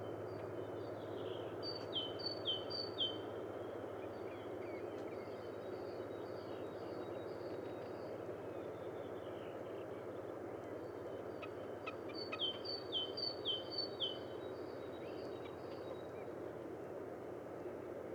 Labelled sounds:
Common Snipe (Gallinago gallinago)